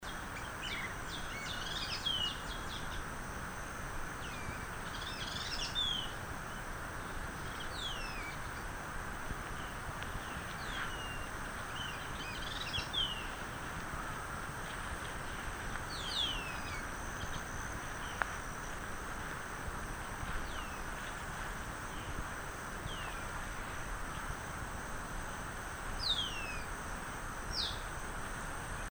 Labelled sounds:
Rose-throated Becard (Pachyramphus aglaiae)
- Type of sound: call
- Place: Rancho Cielito, Tamaulipas, Mexico
- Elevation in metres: 140
- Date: 1989-08-09